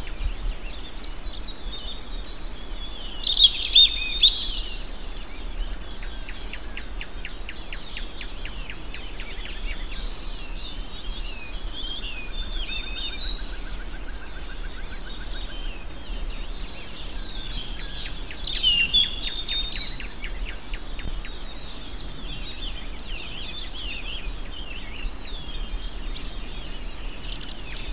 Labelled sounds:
Andean Slaty Thrush (Turdus nigriceps)
- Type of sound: song